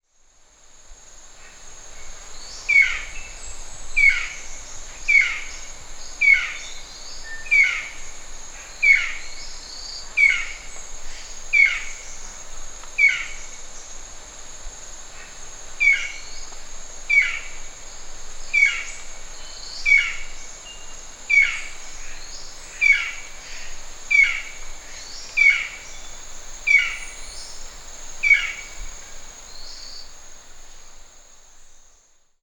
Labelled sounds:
Hombron's Kingfisher (Actenoides hombroni)
- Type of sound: call
- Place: PICOP, Philippines
- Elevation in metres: 150